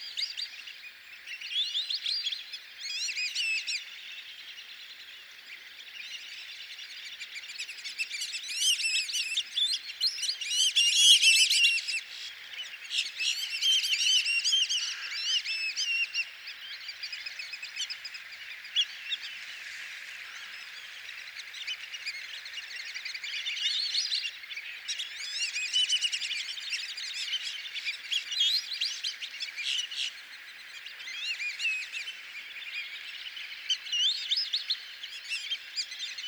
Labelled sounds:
Black-bellied Whistling Duck (Dendrocygna autumnalis)